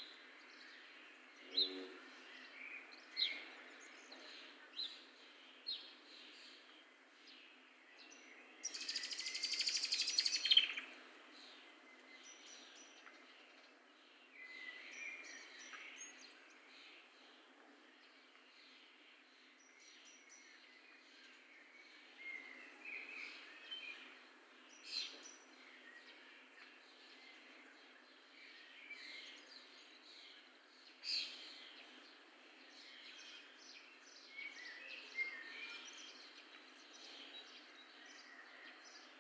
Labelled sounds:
Common Blackbird (Turdus merula)